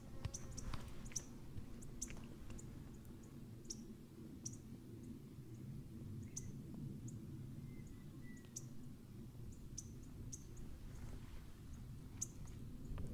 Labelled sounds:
Shrike-like Tanager (Neothraupis fasciata)
- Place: Palmeiras, Bahia, Brazil
- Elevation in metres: 1100
- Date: 2021-01-15 08:00